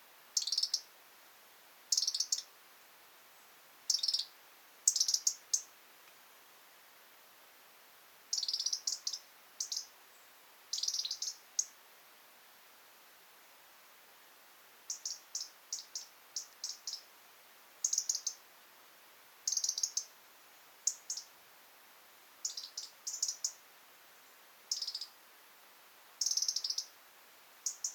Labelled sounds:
European Robin (Erithacus rubecula)
- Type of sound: call